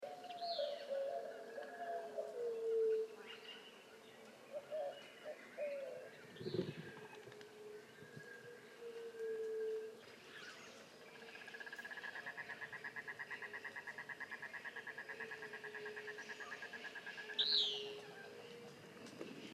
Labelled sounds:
Mangrove Cuckoo (Coccyzus minor)
- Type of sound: call
- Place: Cañón Cieneguilla, Alamos, Sonora, MX, Mexico
- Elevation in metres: 400
- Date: 2019-07-25 06:32
- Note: interval shortened at 0:10; a very distant call at the start, hard to hear, and a longer, more typical one, but distant, after the interval